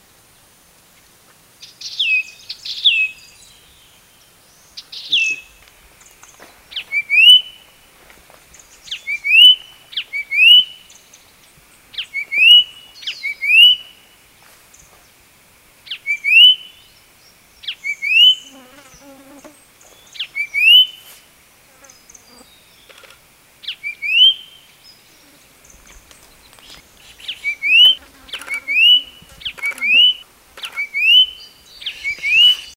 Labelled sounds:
Red-tailed Vanga (Calicalicus madagascariensis)